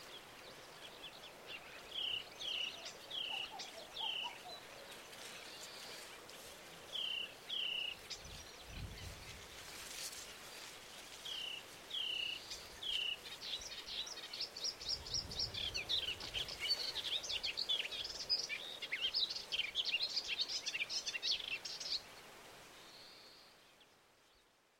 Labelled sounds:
Melodious Warbler (Hippolais polyglotta)
- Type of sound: song